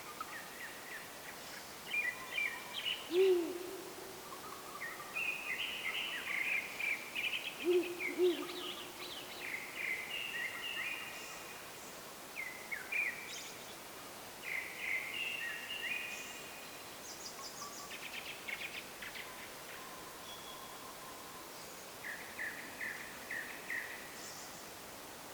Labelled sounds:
Ural Owl (Strix uralensis)
- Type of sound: song